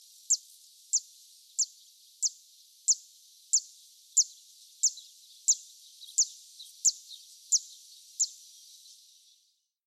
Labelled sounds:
Zitting Cisticola (Cisticola juncidis)
- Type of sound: song
- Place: Borgo, Haute-Corse, Corse, France
- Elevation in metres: 0
- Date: 2015-05-06 16:30